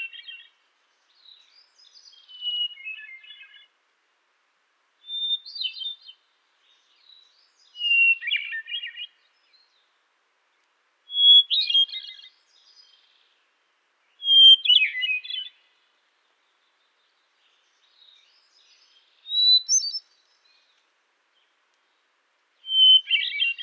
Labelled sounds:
Hermit Thrush (Catharus guttatus)
- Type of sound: song